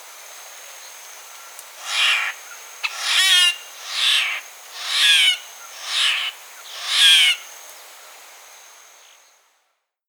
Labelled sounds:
Oriole Blackbird (Gymnomystax mexicanus)
- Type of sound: song
- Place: Sani Lodge, Sucumbíos, Ecuador
- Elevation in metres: 240
- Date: 2019-06-01 07:30
- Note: same ind. as XC478364